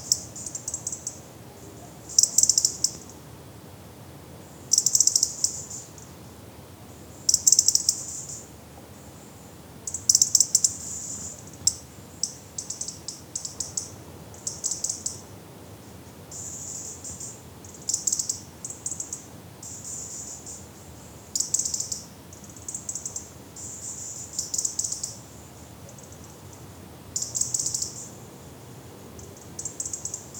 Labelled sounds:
European Robin (Erithacus rubecula)
- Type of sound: call